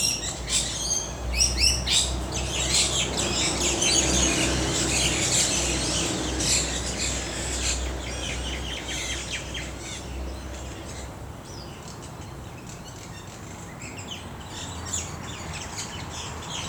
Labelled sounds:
Common Myna (Acridotheres tristis)